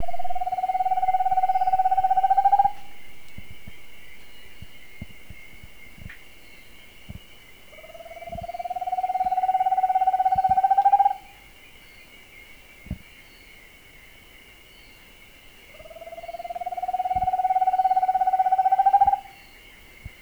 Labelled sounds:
Undulated Antpitta (Grallaria squamigera)
- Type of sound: song
- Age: adult
- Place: “Amansa guapos”, San Javier, Ciénaga, Magdalena, Colombia
- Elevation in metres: 2900
- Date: 2024-04-06 13:37
- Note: The bird respond to his own voice recorded one day before. The bird cross the trail, and perch 3 meter high inside a Chusquea sp. patch surrounded by forest, the bird was recorded several times as stay singing for 5 minutes before flying away inside thick cover